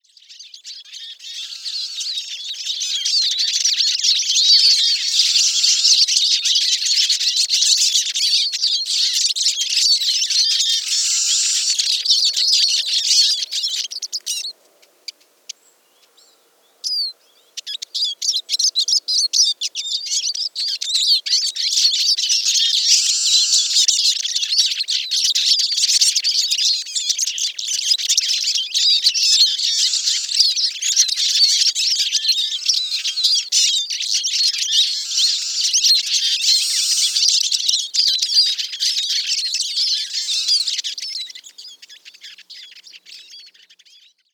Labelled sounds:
Eurasian Siskin (Spinus spinus)
- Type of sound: song
- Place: Tromsdalen, Verdal, Nord-Trøndelag, Norway
- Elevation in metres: 260
- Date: 2016-02-09 13:00